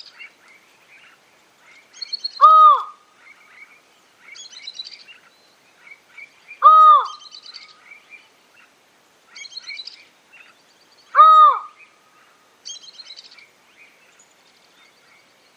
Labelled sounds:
Collared Forest Falcon (Micrastur semitorquatus)
- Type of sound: song